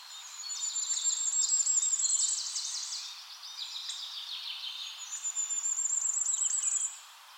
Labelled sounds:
Common Firecrest (Regulus ignicapilla)
- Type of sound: song
- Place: Oud-Heverlee, Vlaams-Brabant, Vlaanderen, Belgium
- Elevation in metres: 20
- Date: 2020-03-17 10:00